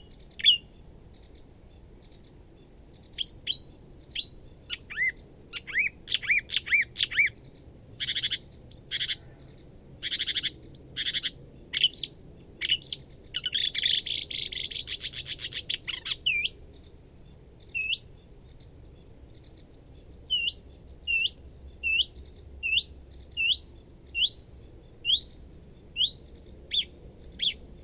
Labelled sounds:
Marsh Warbler (Acrocephalus palustris)
- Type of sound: song